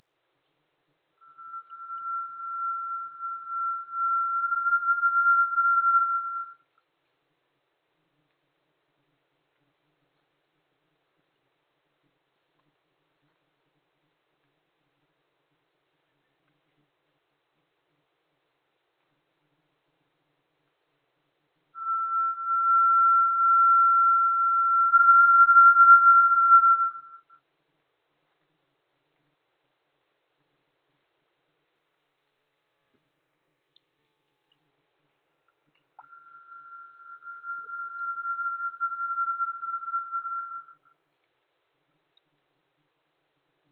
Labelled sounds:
Brazilian Tinamou (Crypturellus strigulosus)
- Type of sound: song
- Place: Near Faz Araçatuba, Lambari D'Oeste, Mato Grosso, Brazil
- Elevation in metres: 220
- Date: 2013-06-23 09:00